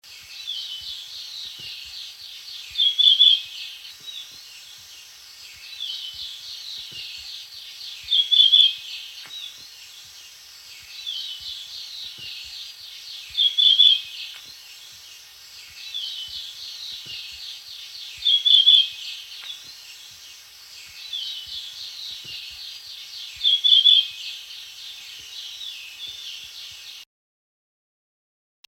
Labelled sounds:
White-spectacled Warbler (Phylloscopus intermedius)
- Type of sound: call
- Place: Mount Lang Bian, Vietnam
- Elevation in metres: 2500